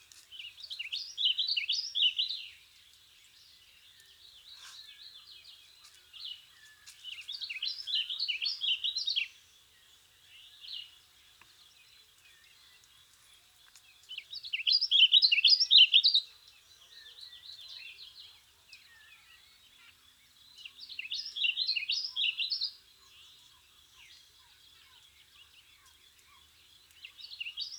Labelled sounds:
Warbling Vireo (Vireo gilvus)
- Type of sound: song
- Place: San Augustin Etla, camino al bosque, Mexico
- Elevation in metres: 1900
- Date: 2023-05-10 07:01